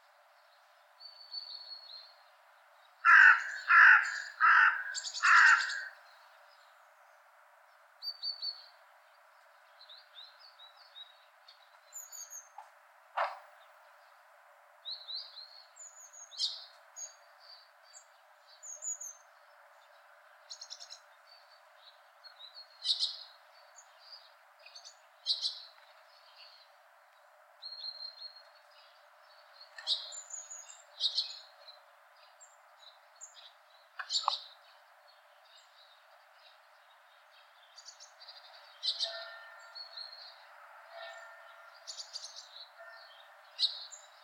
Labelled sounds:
Carrion Crow (Corvus corone)
- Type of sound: call